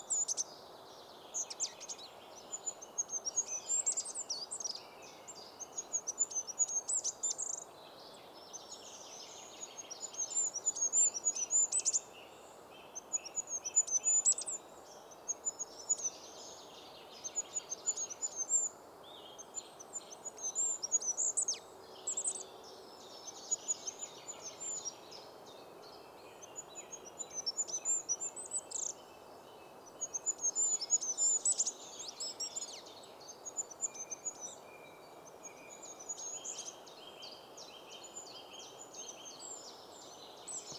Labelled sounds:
Goldcrest (Regulus regulus)
- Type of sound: song